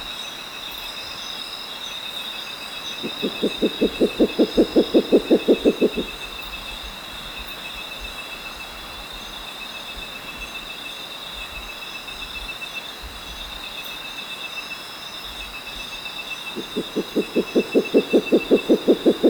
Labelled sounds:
Spectacled Owl (Pulsatrix perspicillata)